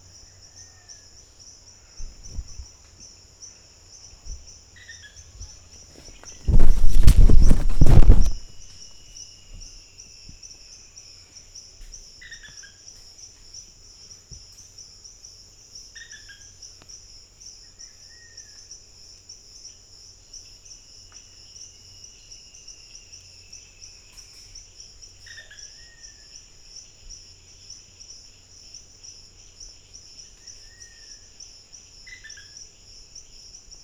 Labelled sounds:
Flammulated Bamboo Tyrant (Hemitriccus flammulatus)
- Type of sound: ? song